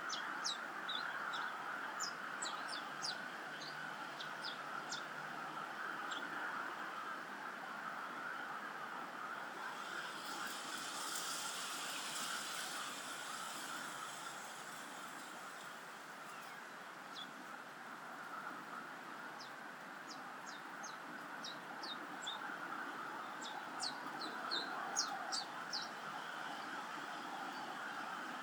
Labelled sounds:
Common Chiffchaff (Phylloscopus collybita)